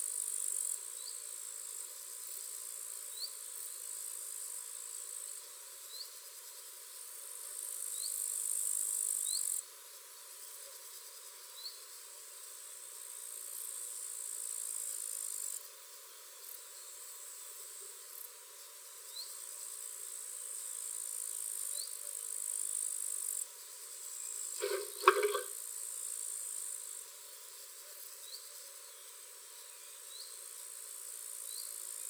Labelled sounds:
Common Chiffchaff (Phylloscopus collybita)
- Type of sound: call